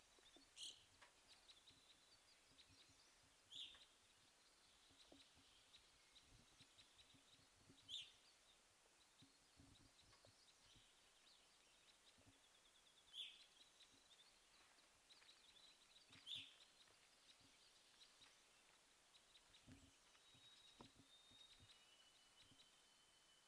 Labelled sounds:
Evening Grosbeak (Hesperiphona vespertina)
- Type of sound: call
- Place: Northeast Piscataquis (near Millinocket), Piscataquis County, Maine, United States
- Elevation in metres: 340
- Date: 2020-06-10 06:00